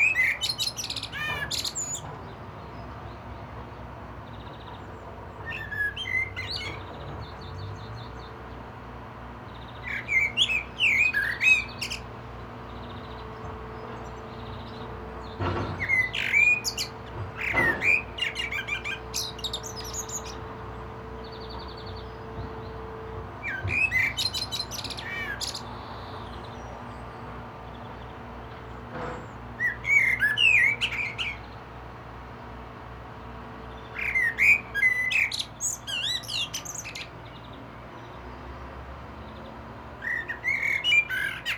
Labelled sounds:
Common Blackbird (Turdus merula)
- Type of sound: song